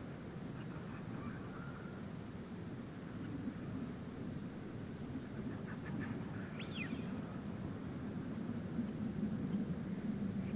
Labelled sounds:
Redwing (Turdus iliacus)
- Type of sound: nocturnal flight call